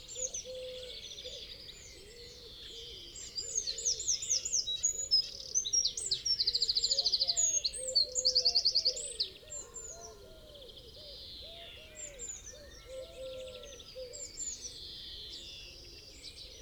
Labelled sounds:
Eurasian Wren (Troglodytes troglodytes)
- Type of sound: song